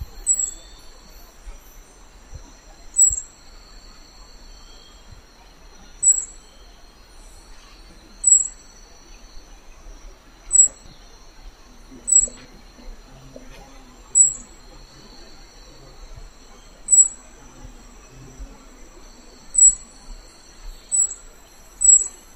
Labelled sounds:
Pink-throated Brilliant (Heliodoxa gularis)
- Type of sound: begging call
- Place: Rio Bigal Biological Reserve, Orellana, Ecuador
- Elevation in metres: 950
- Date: 2017-11-08 15:00
- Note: Juvenile bird begging for food. Just seconds after i stopped recording female came in to feed the youngster